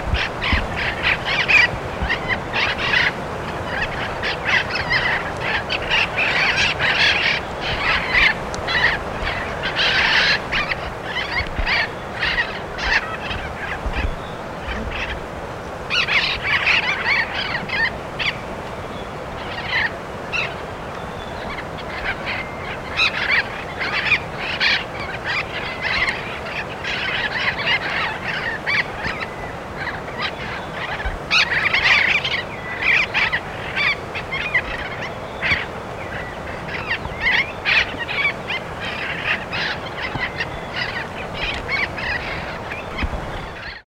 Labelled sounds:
Yellow-eared Parrot (Ognorhynchus icterotis)
- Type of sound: call